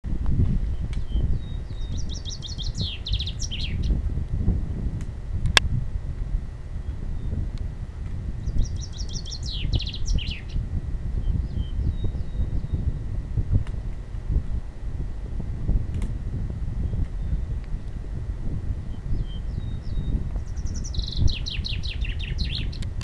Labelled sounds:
Common Chaffinch (Fringilla coelebs)
- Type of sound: song
- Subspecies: solomkoi
- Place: Donske, Ukraine
- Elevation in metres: 280
- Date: 2018-06-02 19:00
- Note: Austrian Pine forest-belts